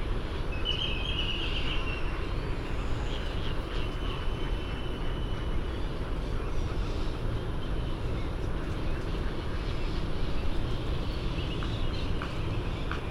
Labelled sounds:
Laysan Albatross (Phoebastria immutabilis)